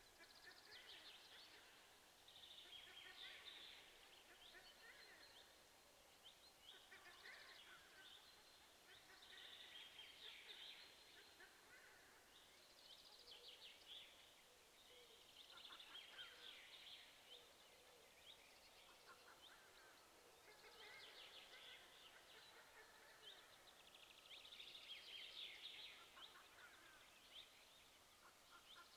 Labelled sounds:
Black Grouse (Lyrurus tetrix)
- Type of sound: call